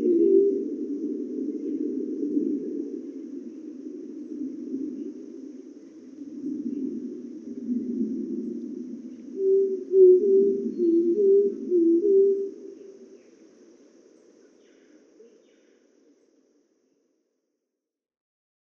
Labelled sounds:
Green-billed Coucal (Centropus chlororhynchos)
- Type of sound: song